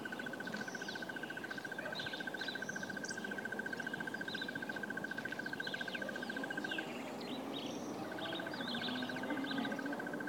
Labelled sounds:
Crested Barbet (Trachyphonus vaillantii)
- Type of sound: call